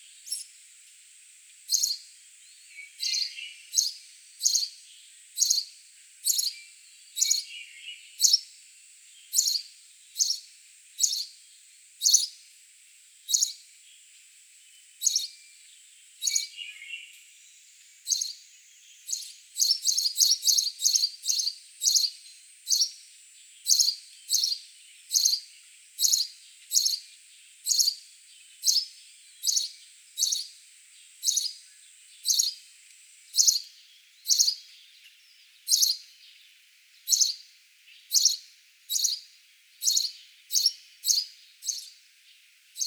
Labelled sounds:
Eurasian Tree Sparrow (Passer montanus)
- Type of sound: call